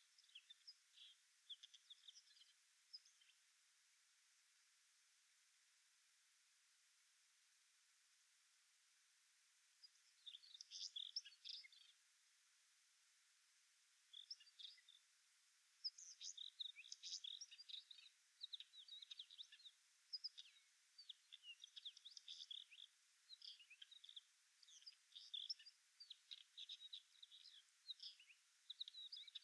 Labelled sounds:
Northern Wheatear (Oenanthe oenanthe)